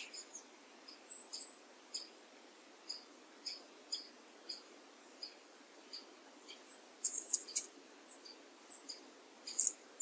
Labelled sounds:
Eurasian Jay (Garrulus glandarius)
- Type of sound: alarm call